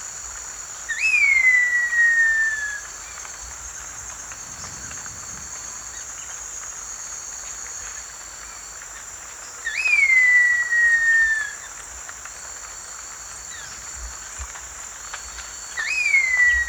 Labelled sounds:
Cinnamon Attila (Attila cinnamomeus)
- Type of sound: song